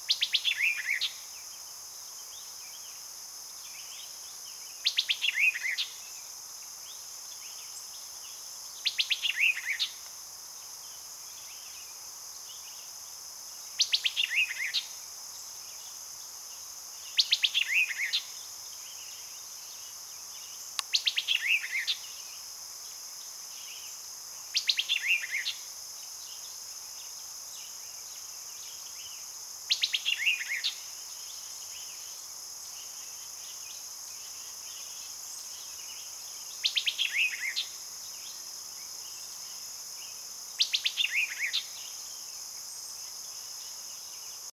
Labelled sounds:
White-eyed Vireo (Vireo griseus)
- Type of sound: song